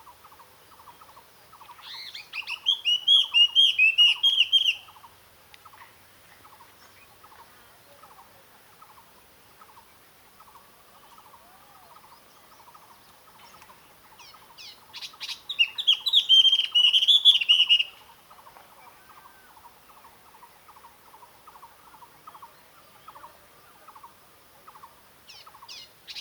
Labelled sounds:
Spiny Babbler (Turdoides nipalensis)
- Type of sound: song